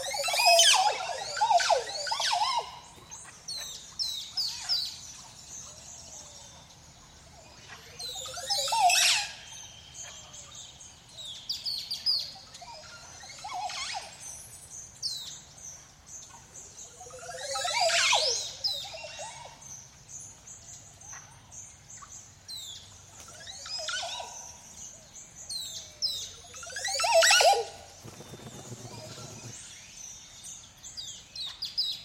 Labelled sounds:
Montezuma Oropendola (Psarocolius montezuma)
- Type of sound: call